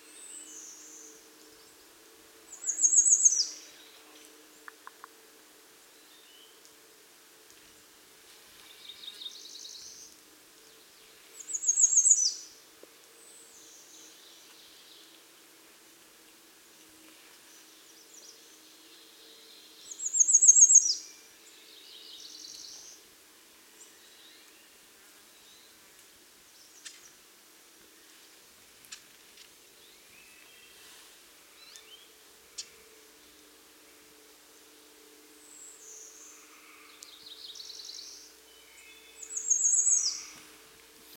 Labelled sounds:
American Redstart (Setophaga ruticilla)
- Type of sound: song